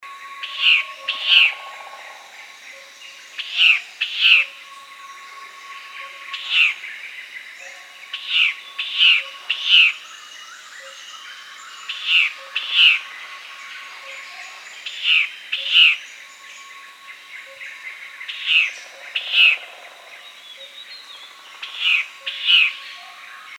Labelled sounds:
Black-collared Apalis (Oreolais pulcher)
- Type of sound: call
- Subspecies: pulcher
- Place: Rondo Retreat garden and nearby trail system, Kakamega Forest, Kakamega County, Kenya
- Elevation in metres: 1600
- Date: 2018-11-22 08:23